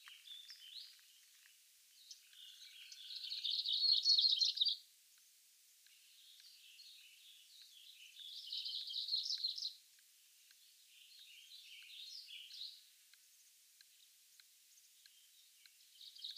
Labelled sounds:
Black-throated Grey Warbler (Setophaga nigrescens)
- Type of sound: song